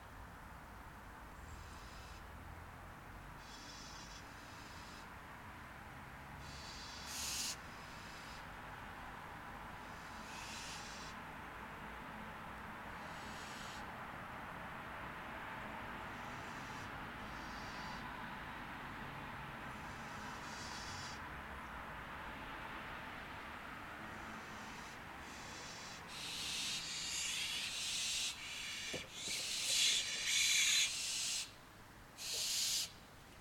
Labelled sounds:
Western Barn Owl (Tyto alba)
- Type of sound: begging call